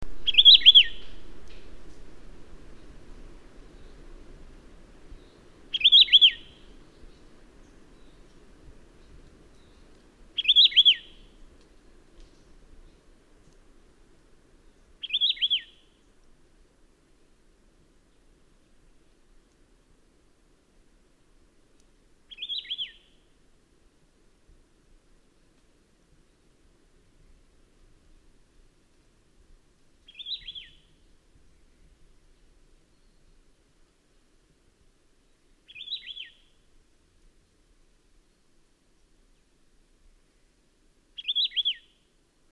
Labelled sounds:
Chin Hills Wren-Babbler (Spelaeornis oatesi)
- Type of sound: song
- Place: Murlen National Park, Mizoram, India
- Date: 2006-02-28